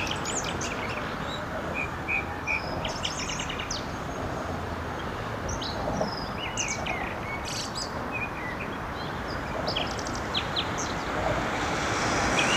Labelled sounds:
Common Nightingale (Luscinia megarhynchos)
- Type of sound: song